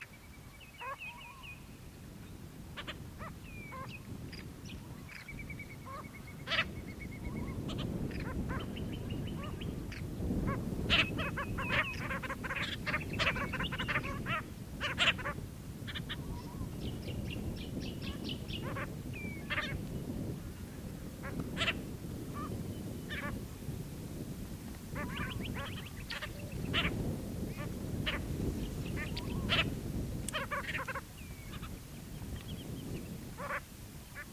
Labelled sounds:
Australian Tern (Gelochelidon macrotarsa)
- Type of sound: call
- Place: Olio River, Kupang Bay, West Timor, Indonesia
- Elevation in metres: 8
- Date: 2012-08-15 07:00